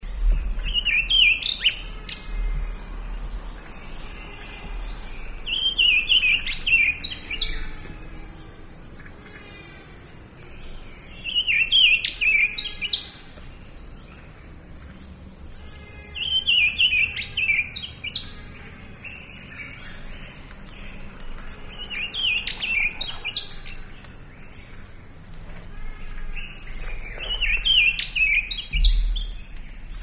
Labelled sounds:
Olive Thrush (Turdus olivaceus)
- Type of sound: Call
- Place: Dlinza Forest, Eshowe, South Africa
- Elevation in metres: 450
- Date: 2009-05-11 06:10